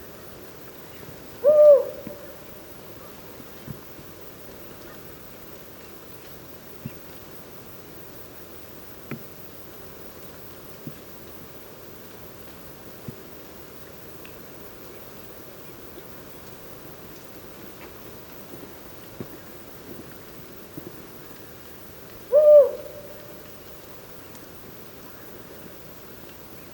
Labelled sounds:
Tawny Owl (Strix aluco)
- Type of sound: call
- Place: Jade Mt., Taiwan
- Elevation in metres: 2600
- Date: 2020-10-21 08:00
- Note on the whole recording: Calling with another Tawny Owl from the opposite side of the valley. Not a typical call for Tawny Owl. Notes can be heard at 0:02, 0:22, 0:42, 1:03, 1:25, 1:51, 2:15